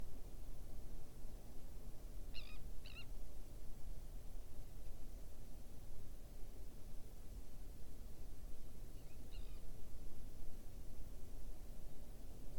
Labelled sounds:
Sandwich Tern (Thalasseus sandvicensis)
- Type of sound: call, flight call, nocturnal flight call
- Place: Flamborough, East Riding of Yorkshire, United Kingdom
- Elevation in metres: 40
- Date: 2022-05-21 02:55